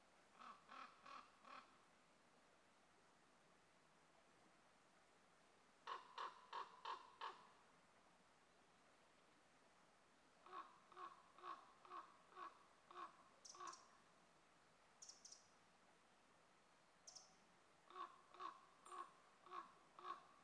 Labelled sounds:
Northern Raven (Corvus corax)
- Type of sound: call
- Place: Carolles, Manche, Normandie, France
- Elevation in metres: 40
- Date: 2020-11-16 15:00
- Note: couple of raven in the Lude valley, near the river, not so far from the sea and the cliff